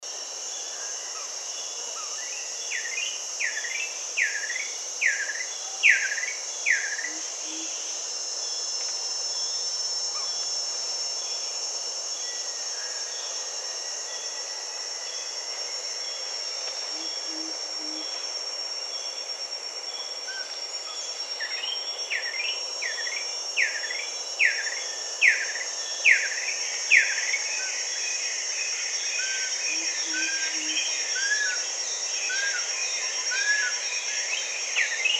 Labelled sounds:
Rufous-collared Kingfisher (Actenoides concretus)
- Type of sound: call
- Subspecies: borneanus
- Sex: female
- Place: Rainforest Discovery Center, Sepilok, Sabah, Borneo, Malaysia
- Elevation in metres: 20
- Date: 2014-04-02 09:26
- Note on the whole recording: Calling quietly at first, perched only about 2m off the ground, then increasing the volume of the call. Response to playback